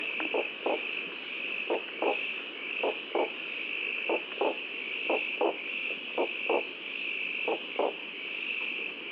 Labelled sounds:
Rote Boobook (Ninox rotiensis)
- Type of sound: call
- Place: Rote Timur, Kabupaten Rote Ndao, Nusa Tenggara Timur, Indonesia
- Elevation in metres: 20
- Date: 2017-06-15 20:30